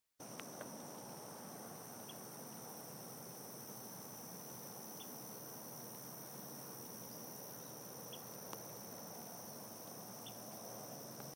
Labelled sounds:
Alder Flycatcher (Empidonax alnorum)
- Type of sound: call
- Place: Austin, Travis County, Texas, United States
- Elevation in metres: 130
- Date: 2016-08-17 19:30
- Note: First heard the "peet" call but could not locate the bird. Continued hike and when finishing, stopped by the same tree and still heard the call. Tried playback but bird went silent. Then saw a Trail's type flycatcher at the very top of the tree, then flew deeper into the tree. Continued the "peet" call later but never observed the bird vocalizing